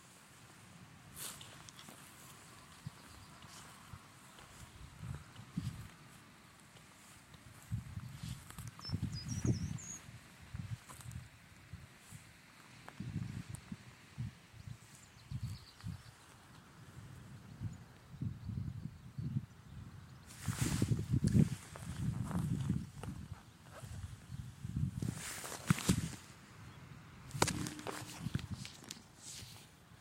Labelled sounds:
Short-toed Treecreeper (Certhia brachydactyla)
- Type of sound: song